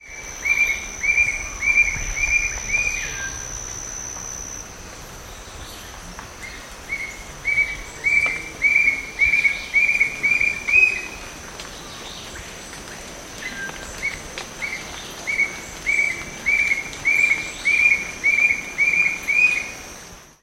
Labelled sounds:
Bright-rumped Attila (Attila spadiceus)
- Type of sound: song
- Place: Rio Grande forest reserve, Bolívar, Venezuela
- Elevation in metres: 160
- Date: 2015-02-05 07:00